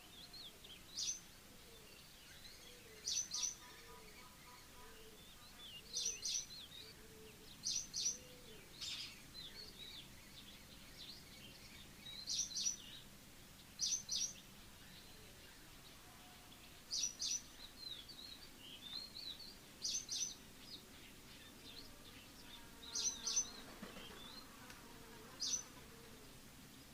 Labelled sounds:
Lesser Kestrel (Falco naumanni)